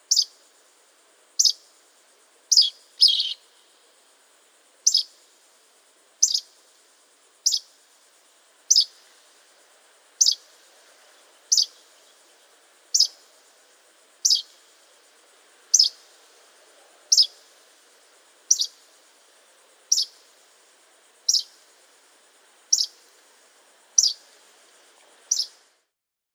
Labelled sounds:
Northern Cardinal (Cardinalis cardinalis)
- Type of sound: call